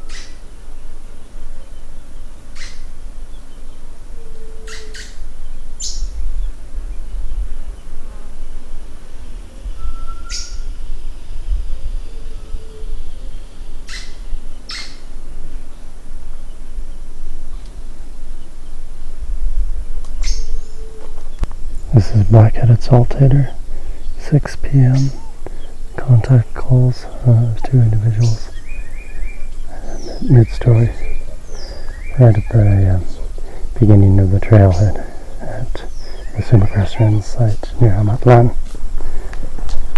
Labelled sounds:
Black-headed Saltator (Saltator atriceps)